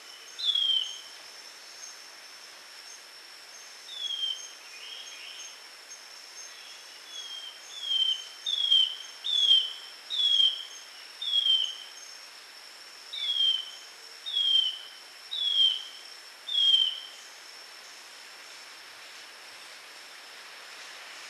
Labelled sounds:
Alagoas Antwren (Myrmotherula snowi)